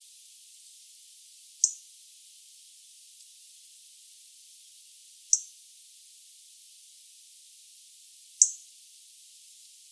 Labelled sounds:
Song Thrush (Turdus philomelos)
- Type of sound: call
- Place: Michelbouch, Luxembourg
- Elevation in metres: 360
- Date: 2013-09-03 20:00
- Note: bird(s) in a mixed wood. Distinctive zip call